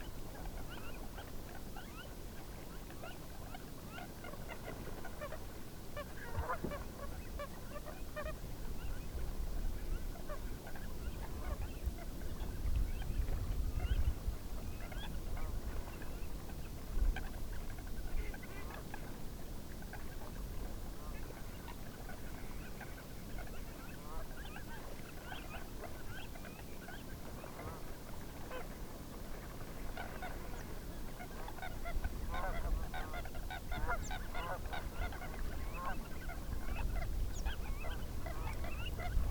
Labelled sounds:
American Coot (Fulica americana)
- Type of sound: call